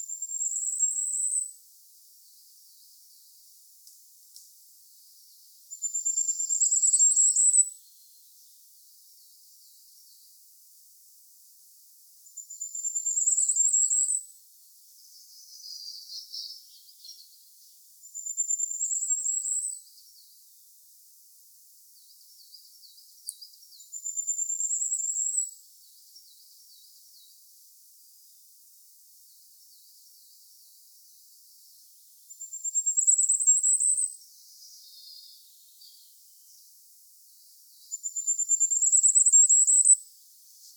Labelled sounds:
Common Firecrest (Regulus ignicapilla)
- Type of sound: song